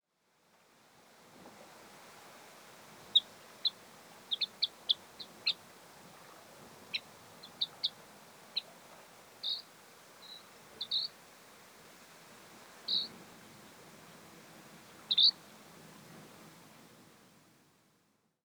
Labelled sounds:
Broad-billed Sandpiper (Calidris falcinellus)
- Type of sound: call, flight call, wing beats
- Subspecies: sibirica
- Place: Jiuduansha Wetland National Nature Reserve, Shanghai, China
- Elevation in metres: 0
- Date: 2023-09-08 13:09